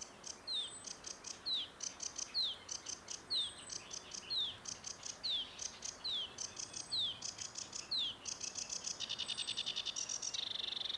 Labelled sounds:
Sedge Warbler (Acrocephalus schoenobaenus)
- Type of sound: song